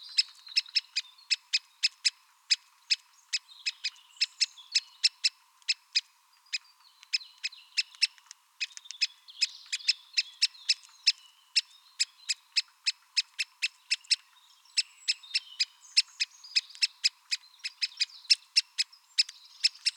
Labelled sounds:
Lesser Spotted Woodpecker (Dryobates minor)
- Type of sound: call